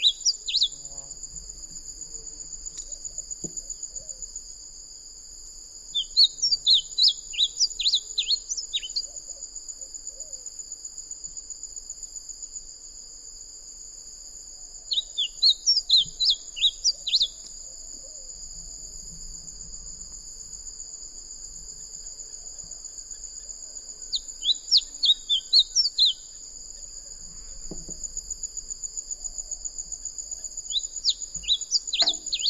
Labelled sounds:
Orange-breasted Bunting (Passerina leclancherii)
- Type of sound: song